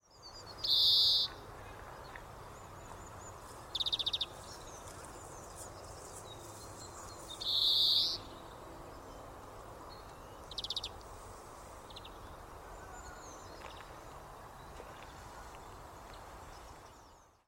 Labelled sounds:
European Greenfinch (Chloris chloris)
- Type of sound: flight call, song
- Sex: male
- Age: adult
- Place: Pinhal da Gelfa (near Vila Praia de Âncora), Caminha, Viana do Castelo, Portugal
- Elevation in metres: 10
- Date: 2023-02-19 10:31